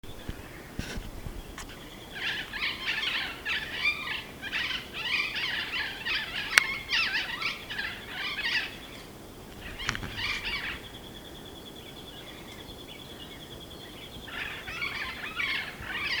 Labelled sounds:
Yellow-eared Parrot (Ognorhynchus icterotis)
- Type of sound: call
- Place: San Luís de Cubarral, Meta, Colombia
- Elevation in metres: 2000
- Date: 2014-06-06 14:00